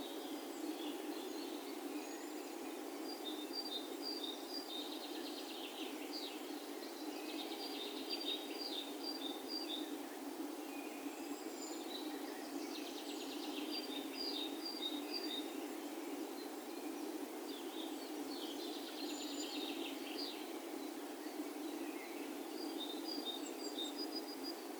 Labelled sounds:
European Robin (Erithacus rubecula)
- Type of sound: song